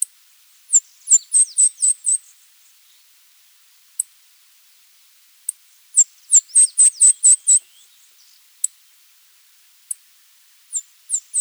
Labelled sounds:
Sao Francisco Sparrow (Arremon franciscanus)
- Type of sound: song